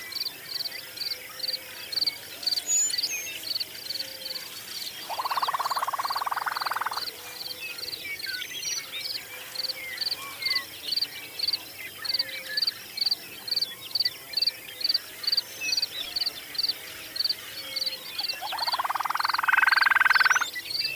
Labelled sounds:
Upland Sandpiper (Bartramia longicauda)
- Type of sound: call